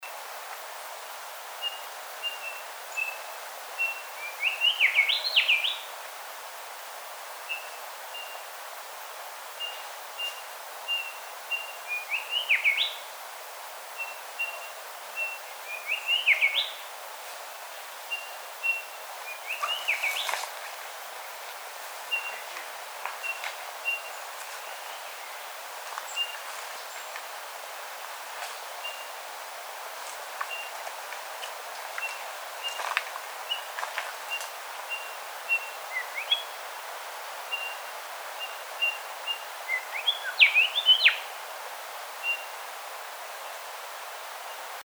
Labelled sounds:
Sulphur-vented Whistler (Pachycephala sulfuriventer)
- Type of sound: song
- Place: Sulawesi, Lore Lindu, mid levels, Anaso Trail, North Lore, Poso, Indonesia
- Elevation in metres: 2000
- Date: 2014-08-15 09:16